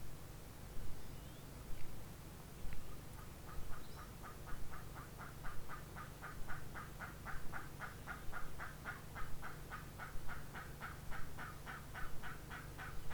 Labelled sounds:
Andean Guan (Penelope montagnii)
- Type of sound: call, song
- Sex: male
- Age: adult
- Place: Reserva Guaquira, Vereda Pueblo Nuevo, Ubaque, Cundinamarca, Colombia
- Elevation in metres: 2800
- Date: 2020-01-06 07:30
- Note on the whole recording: Very long sequence of one adult male singing on forest edge , it was not clear for me the context of the song but I presumed could be territorial because I heard another male (previous recordings) doing similar vocalizations in front of one female. I want to dedicate this recording to the memory of the colombian biologist Gustavo Kattan who unfortunately passed away some weks ago. He was a very influential conservation biologist and ornithologist in Colombia and the neotropics as well, and made long term studies with birds mainly in the central andes in Otum Quimbaya sanctuary and western andes near Cali. One of his favorite and most studies groups were precisely the cracids, particularly the Cauca guan.This my personal way to make a tribute to his legacy in research, conservation and education. Andres Angulo